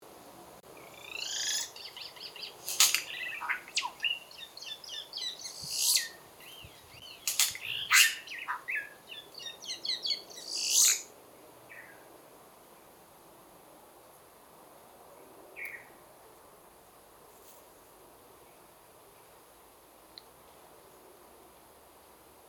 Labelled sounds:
Red-rumped Cacique (Cacicus haemorrhous)
- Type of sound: song
- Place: Sendero Macuco, Parque Nacional Iguazú, Misiones, Argentina
- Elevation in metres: 190
- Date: 2022-07-29 11:00